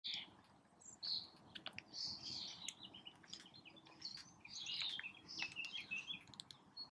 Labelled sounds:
Common Starling (Sturnus vulgaris)
- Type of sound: song
- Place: Gudo, Bellinzona, Ticino, Switzerland
- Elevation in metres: 200
- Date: 2017-07-07 10:30